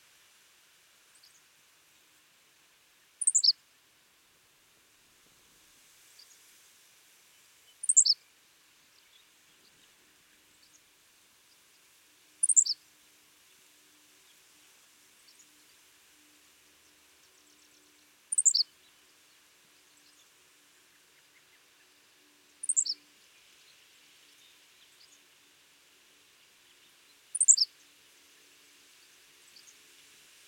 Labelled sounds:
Henslow's Sparrow (Centronyx henslowii)
- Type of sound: song